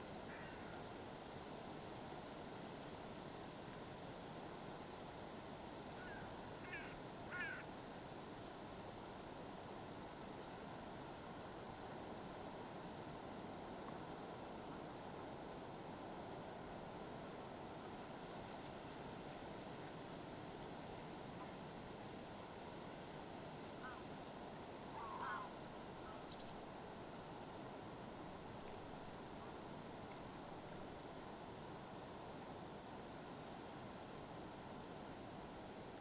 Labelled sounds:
Rustic Bunting (Emberiza rustica)